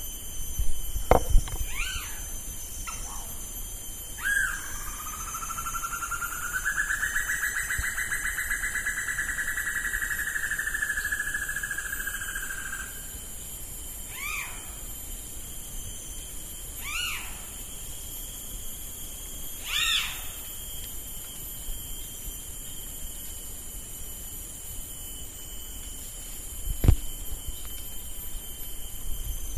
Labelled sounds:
Banded Broadbill (Eurylaimus javanicus)